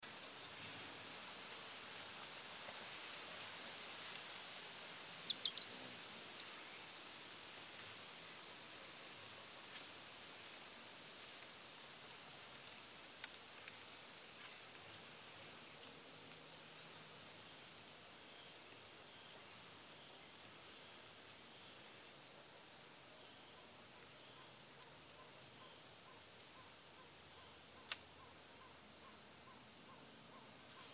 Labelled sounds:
Stripe-throated Hermit (Phaethornis striigularis)
- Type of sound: song
- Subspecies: saturatus
- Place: La Selva biological station, Heredia, Costa Rica
- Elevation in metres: 60
- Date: 2019-01-31